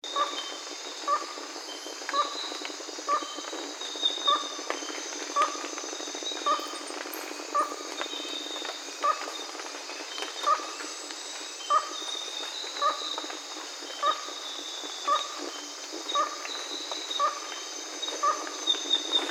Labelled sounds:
Cryptic Forest Falcon (Micrastur mintoni)
- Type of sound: call
- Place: Machadinho d'Oeste, Rondônia, Brazil
- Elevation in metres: 120
- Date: 2014-01-27 06:00